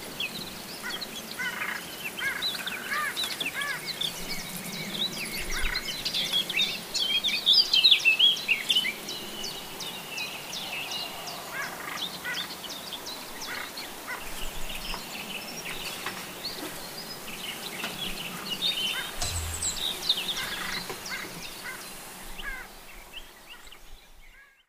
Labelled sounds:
Eurasian Jay (Garrulus glandarius)
- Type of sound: call